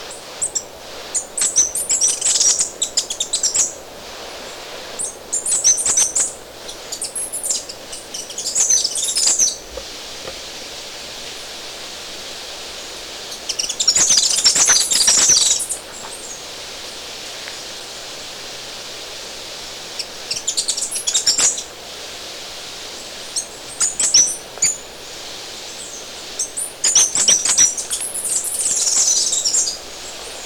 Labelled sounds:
Common Bush Tanager (Chlorospingus flavopectus)
- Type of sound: call
- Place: Tapanti Wildlife Refuge, Costa Rica
- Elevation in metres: 1500
- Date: 1992-03-28